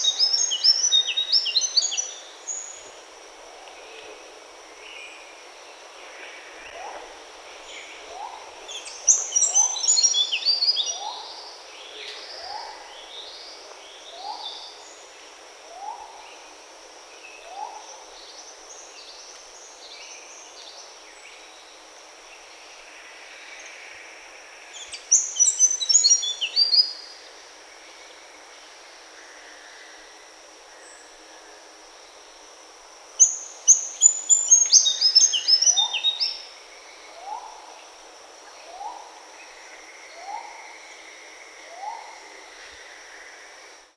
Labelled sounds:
Rufous Fantail (Rhipidura rufifrons)